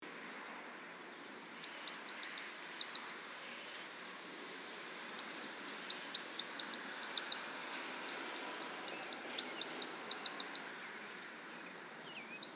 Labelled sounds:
Tennessee Warbler (Leiothlypis peregrina)
- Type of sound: song
- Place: Bancroft Neighborhood, Minneapolis, Hennepin County, Minnesota, United States
- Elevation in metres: 260
- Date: 2015-05-15 10:00
- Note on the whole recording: Songs from at least two different individuals in an oak tree in back yard. Some high-pass filtering to reduce urban noise